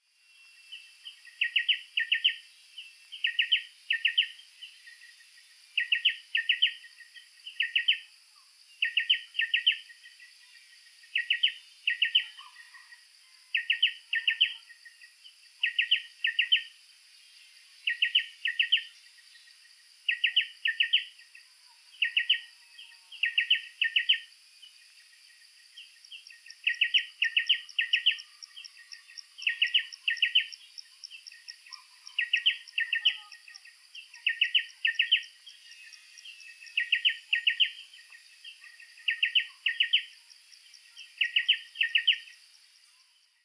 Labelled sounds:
Pin-striped Tit-Babbler (Mixornis gularis)
- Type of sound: song
- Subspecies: lutescens
- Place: Hillside Lodge, Ban Xiang, Luang Prabang, Laos
- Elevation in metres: 550
- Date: 2021-04-11 17:45
- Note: Singing at dusk